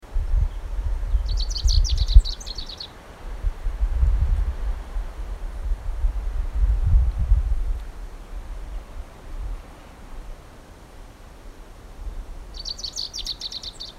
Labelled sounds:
Rufous-crowned Sparrow (Aimophila ruficeps)
- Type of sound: song
- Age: adult
- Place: Villegreen Rd (CR 177.9), Las Animas County, Colorado, United States
- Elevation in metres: 1700
- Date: 2019-05-18 10:15
- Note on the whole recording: Some minor wind buffeting. Bird singing pinyons near the road. Recorded with iPhone SE